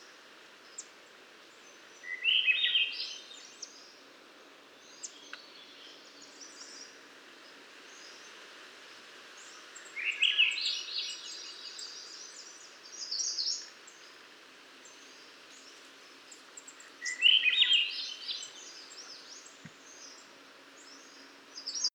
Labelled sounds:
Swainson's Thrush (Catharus ustulatus)
- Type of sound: song